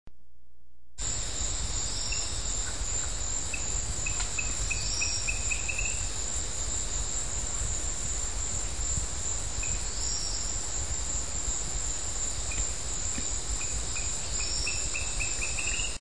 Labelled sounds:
Pelzeln's Tody-Tyrant (Hemitriccus inornatus)
- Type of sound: song
- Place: Tafelberg, Suriname
- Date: 2005-12-13
- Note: A male, collected and currently in the Yale collections